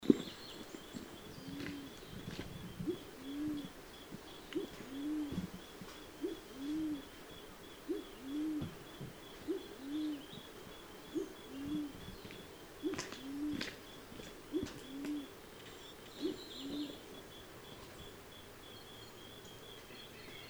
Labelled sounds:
Band-tailed Pigeon (Patagioenas fasciata)
- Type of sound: song
- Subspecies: fasciata
- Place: Mesa El Campanero, Yécora, Sonora, Mexico
- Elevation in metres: 1900
- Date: 2013-08-16 06:00